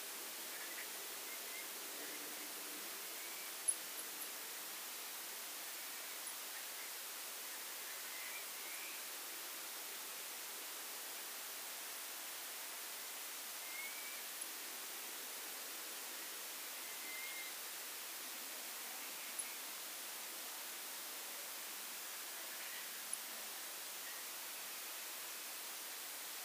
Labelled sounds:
Eurasian Whimbrel (Numenius phaeopus)
- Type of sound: nocturnal flight call